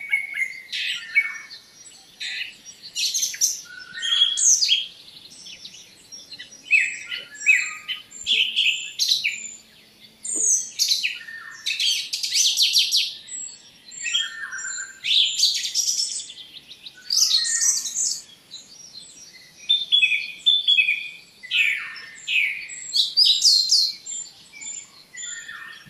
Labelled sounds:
Song Thrush (Turdus philomelos)
- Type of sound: song